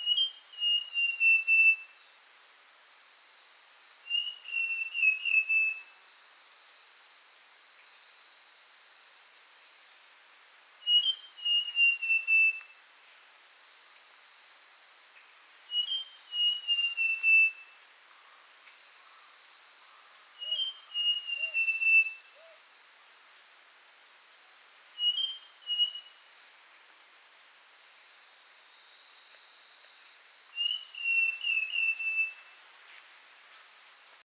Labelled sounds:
Mountain Mouse-warbler (Origma robusta)
- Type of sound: song